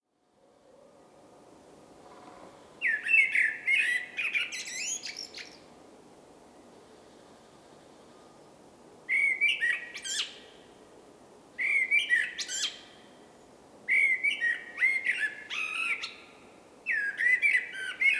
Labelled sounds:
Common Blackbird (Turdus merula)
- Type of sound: song
- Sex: male
- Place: ROD Browarnik (near Tychy), Tychy, śląskie, Poland
- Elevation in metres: 260
- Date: 2021-02-24 17:35
- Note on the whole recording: Deciduous forest, ME 66, ZOOM H5